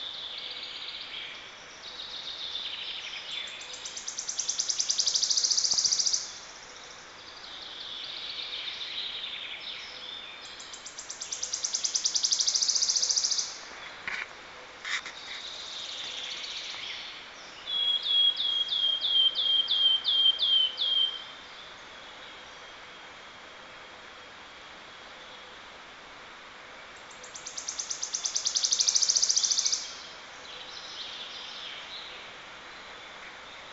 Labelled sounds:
Wood Warbler (Phylloscopus sibilatrix)
- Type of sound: Song